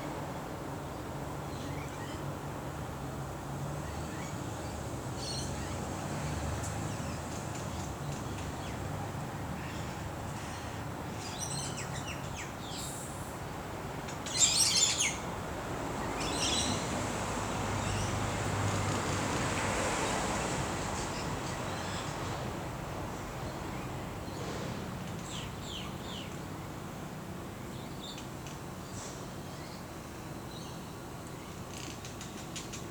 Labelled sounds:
Common Myna (Acridotheres tristis)